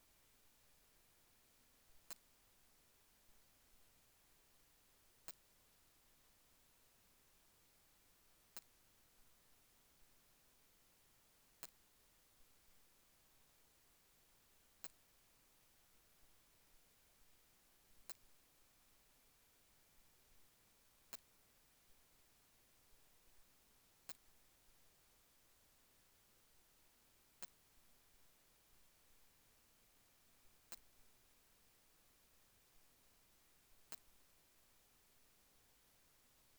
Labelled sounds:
Bellied Bright Bush-cricket (Poecilimon thoracicus)
- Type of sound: ? calling song